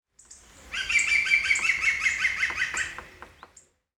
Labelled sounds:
European Green Woodpecker (Picus viridis)
- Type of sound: song
- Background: Hawfinch (Coccothraustes coccothraustes)
- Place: L'âne qui vole (near Cordes-sur-Ciel), Tarn, Occitanie, France
- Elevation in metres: 180
- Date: 2023-03-04 11:30